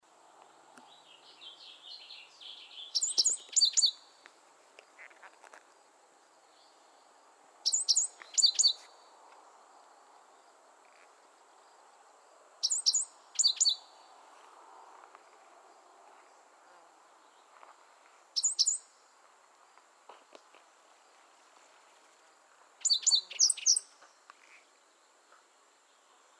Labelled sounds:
Five-striped Sparrow (Amphispizopsis quinquestriata)
- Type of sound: song
- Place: SW Patagonia, Arizona, United States
- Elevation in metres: 1185
- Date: 2011-08-27 07:15
- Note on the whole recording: Some time after playback of a bird that was singing on slope at ecotone between Prosopis woodland and Ocotillo scrub. Here it was about 2-3m up in small Prosopis